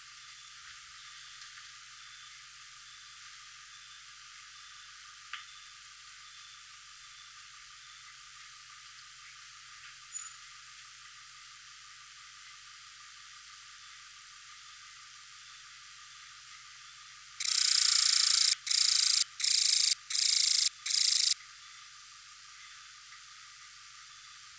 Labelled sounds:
Gavrogo Bush-cricket (Rhacocleis crypta)
- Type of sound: calling song